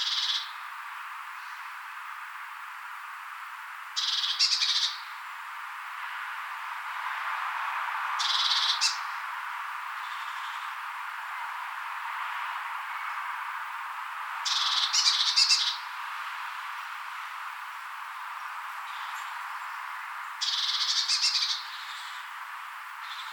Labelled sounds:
Eurasian Blue Tit (Cyanistes caeruleus)